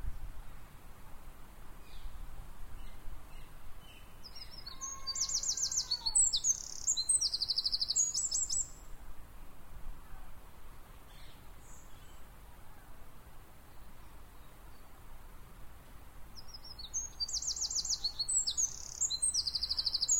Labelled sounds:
Eurasian Wren (Troglodytes troglodytes)
- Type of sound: song